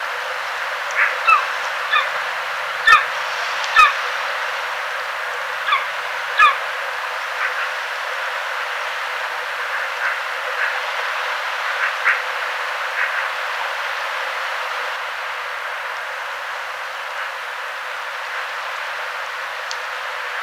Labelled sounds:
Golden Eagle (Aquila chrysaetos)
- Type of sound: call
- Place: Kvaløya, Tromsø, Troms, Norway
- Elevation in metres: 440
- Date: 2020-03-07 12:30